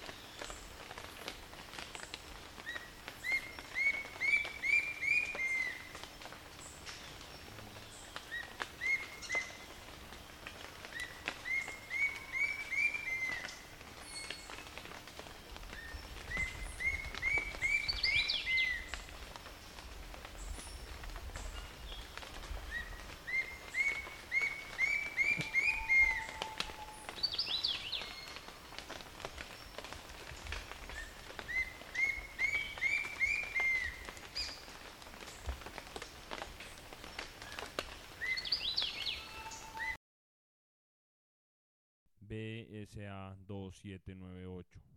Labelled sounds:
Dusky-capped Greenlet (Pachysylvia hypoxantha)